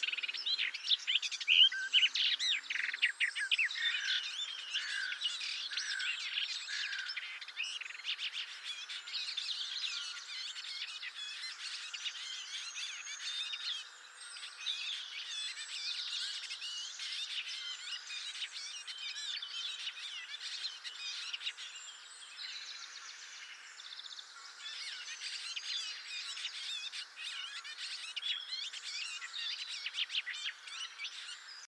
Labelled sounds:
Garden Warbler (Sylvia borin)
- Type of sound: song